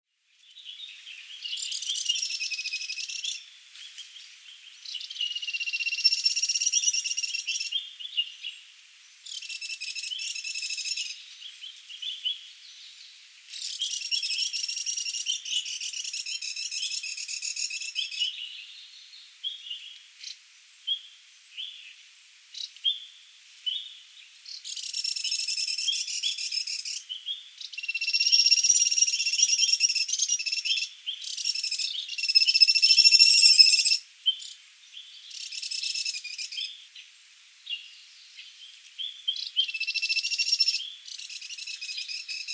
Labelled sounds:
Spectacled Fulvetta (Fulvetta ruficapilla)
- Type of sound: call
- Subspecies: sordidior
- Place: Heilongtan Park, Lijiang, Yunnan, China
- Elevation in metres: 2400
- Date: 2021-07-12 13:30